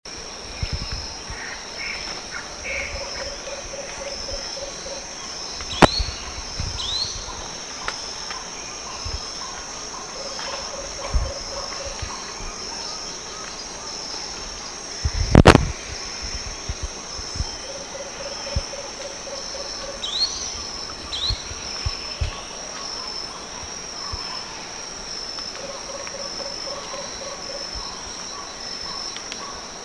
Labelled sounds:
Lemon-throated Barbet (Eubucco richardsoni)
- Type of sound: song
- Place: Rio Purus, state of Acre, Brazil
- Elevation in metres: 70
- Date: 2007-08-29 09:00